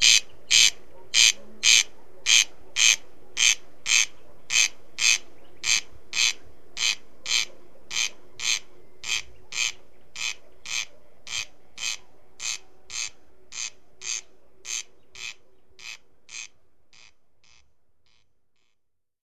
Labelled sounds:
Corn Crake (Crex crex)